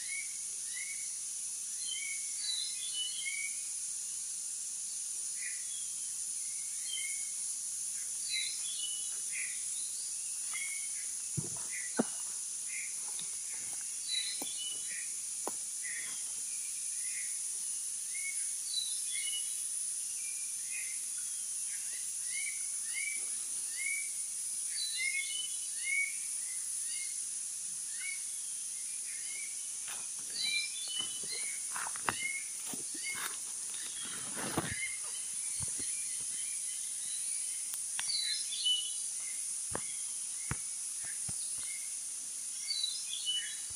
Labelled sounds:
White-throated Thrush (Turdus assimilis)